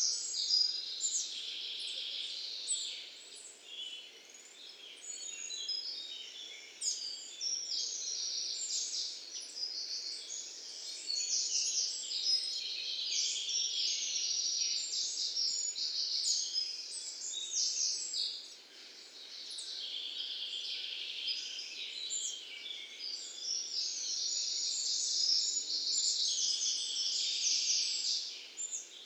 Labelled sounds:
Spotted Flycatcher (Muscicapa striata)